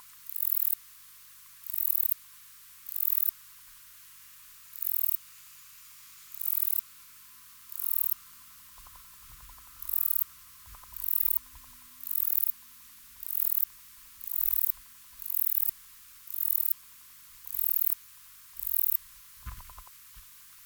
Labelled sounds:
Sierra Nevadan Saddle Bush-cricket (Baetica ustulata)
- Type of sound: calling song
- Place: Granada, Sierra Nevada, northern slope, Spain
- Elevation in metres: 2600
- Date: 1984-08-08 14:00